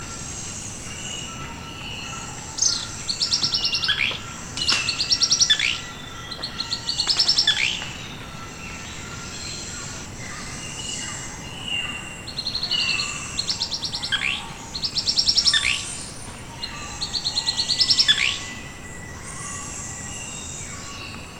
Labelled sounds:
Blue-crowned Manakin (Lepidothrix coronata)
- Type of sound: song
- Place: La Selva CR, Heredia, Costa Rica
- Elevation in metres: 0
- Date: 1992-12-25
- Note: ID certainty 100%. (Archiv. tape 33 side A track 18 seq. A)